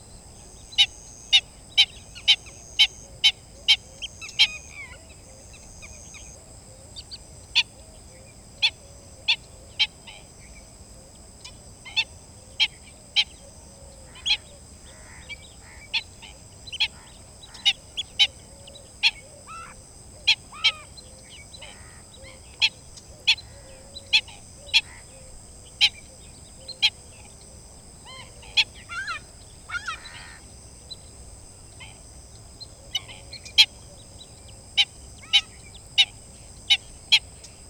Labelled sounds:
Black-winged Stilt (Himantopus himantopus)
- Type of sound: alarm call
- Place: Hanchinal, Bijapur, Karnataka, India
- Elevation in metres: 550
- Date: 2019-12-27 07:41